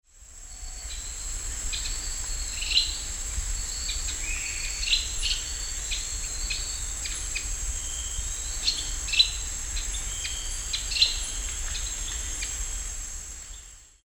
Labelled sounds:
Fulvous-vented Euphonia (Euphonia fulvicrissa)
- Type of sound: call
- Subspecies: purpurascens
- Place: Esmeraldas: Charco Vicente, Río San Miguel, Cotacachi-Cayapas Ecological Reserve, Ecuador
- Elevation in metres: 300